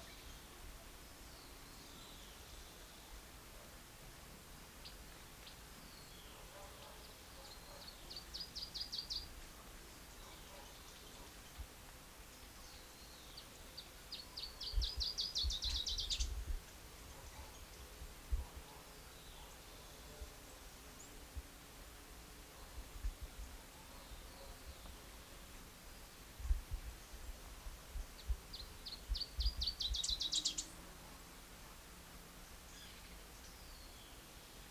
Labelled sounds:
Black-crested Warbler (Myiothlypis nigrocristata)
- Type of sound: song